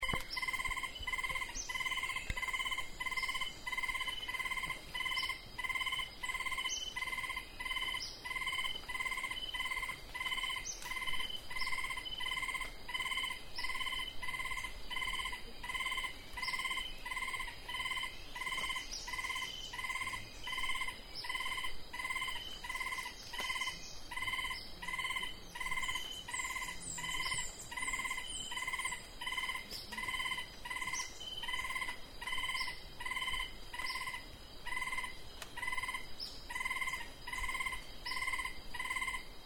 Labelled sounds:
Tatama Tapaculo (Scytalopus alvarezlopezi)
- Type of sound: song
- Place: Las Tangaras. El Carmen. Choco, Colombia
- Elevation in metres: 1600
- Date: 2011-05-23 08:00